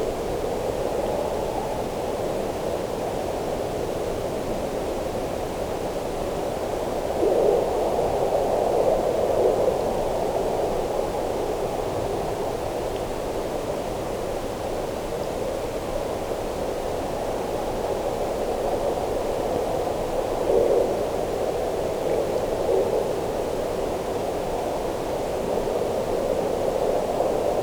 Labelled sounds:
Ural Owl (Strix uralensis)